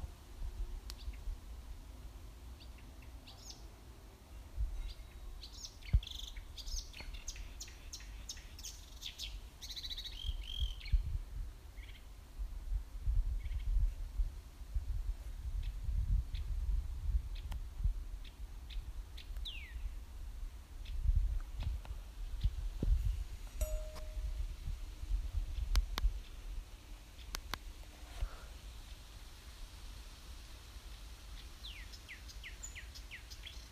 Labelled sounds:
Marsh Warbler (Acrocephalus palustris)
- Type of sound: song